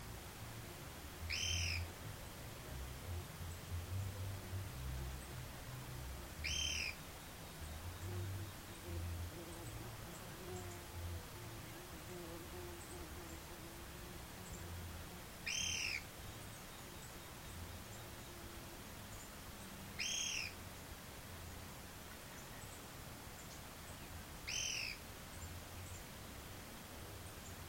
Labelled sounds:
Pale-eyed Pygmy Tyrant (Atalotriccus pilaris)
- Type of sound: song
- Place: La Playa de Belen, ANUC Los Estoraques, Sector Piritama, Norte de Santander, Colombia
- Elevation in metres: 1650
- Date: 2005-06-27 5:52
- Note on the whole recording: Mismo que XC12244